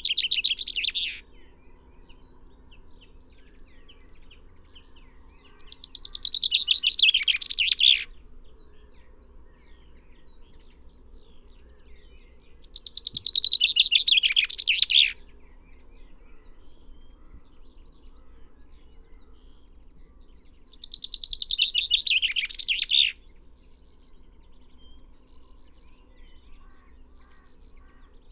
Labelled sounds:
Common Chaffinch (Fringilla coelebs)